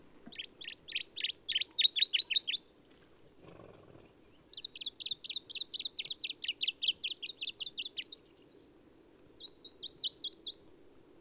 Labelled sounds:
Dusky Warbler (Phylloscopus fuscatus)
- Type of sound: song
- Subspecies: fuscatus
- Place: Chuluut Gol, Mongolia
- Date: 2013-05-24 07:39